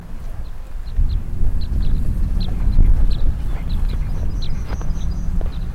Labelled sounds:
Red Crossbill (Loxia curvirostra)
- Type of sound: call, flight call
- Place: Erdene, Tov, Mongolia
- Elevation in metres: 1700
- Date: 2016-06-10 10:00